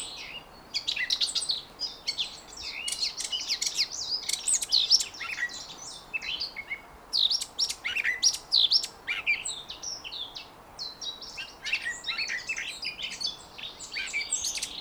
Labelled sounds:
Eurasian Blackcap (Sylvia atricapilla)
- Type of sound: subsong